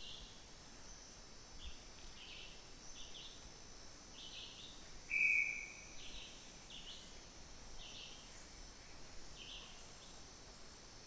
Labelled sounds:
Brown Tinamou (Crypturellus obsoletus)
- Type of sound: song